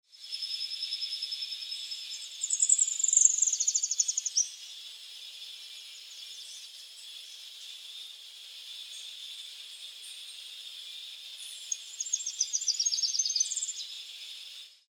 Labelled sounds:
Tropical Parula (Setophaga pitiayumi)
- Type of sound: song
- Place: Reserva Las Tangaras, Mindo, Pichincha, Ecuador
- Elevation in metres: 1400
- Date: 2013-12-11 14:12